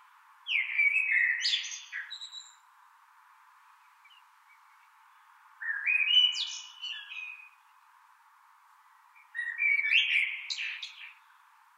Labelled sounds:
Common Blackbird (Turdus merula)
- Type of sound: song